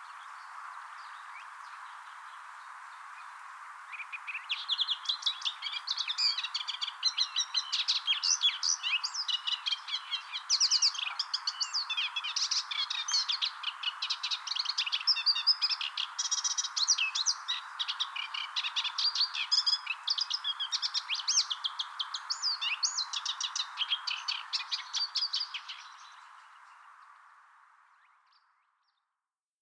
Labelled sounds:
Moustached Warbler (Acrocephalus melanopogon)
- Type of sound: song